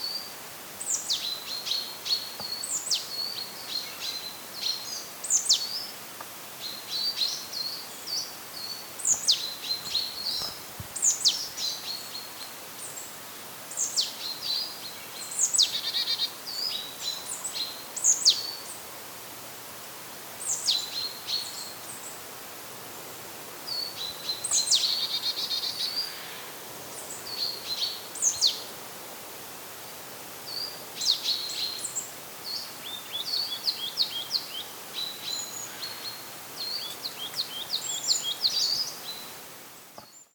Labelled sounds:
Marsh Tit (Poecile palustris)